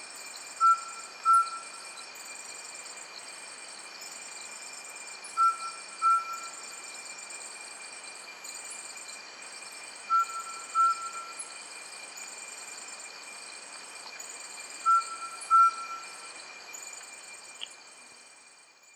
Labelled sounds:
Mountain Scops Owl (Otus spilocephalus)
- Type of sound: song